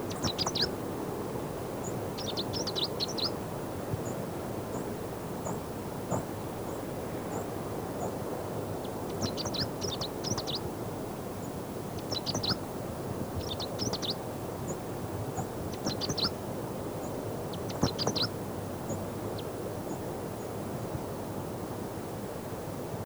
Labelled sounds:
Giant Conebill (Conirostrum binghami)